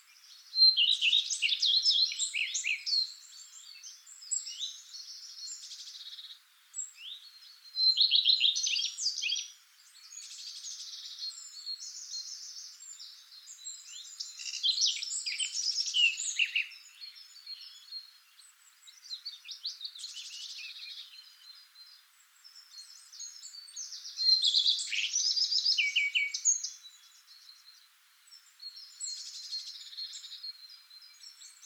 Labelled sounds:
Common Redstart (Phoenicurus phoenicurus)
- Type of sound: song